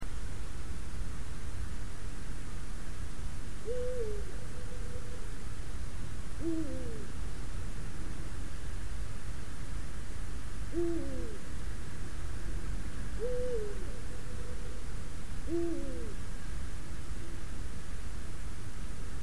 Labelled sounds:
Eurasian Eagle-Owl (Bubo bubo)
- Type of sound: song
- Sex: female, male
- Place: Flüh, Dorneck, Solothurn, Switzerland
- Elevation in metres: 420
- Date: 2016-12-15 04:30